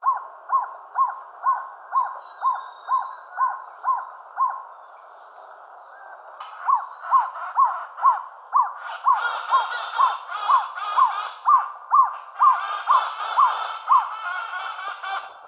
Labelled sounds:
Ecuadorian Trogon (Trogon mesurus)
- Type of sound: song
- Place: Machalilla NP, Manabí 0 -, Ecuador
- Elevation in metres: 500
- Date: 1993-12-30 09:00